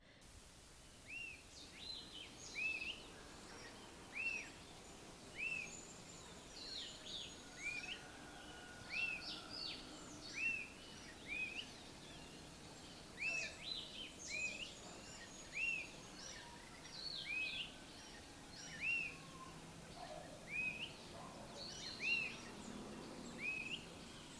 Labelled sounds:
Smoke-colored Pewee (Contopus fumigatus)
- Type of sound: song
- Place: Cundinamarca, Tabio, Finca Agua Caliente, 1Km al oeste de Tabio, Colombia
- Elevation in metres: 2600
- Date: 1993-12-30